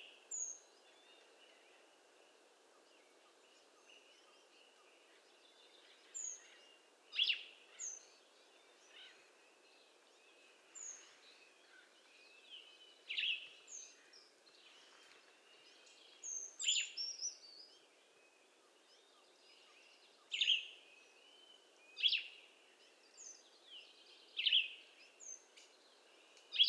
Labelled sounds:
Brown Creeper (Certhia americana)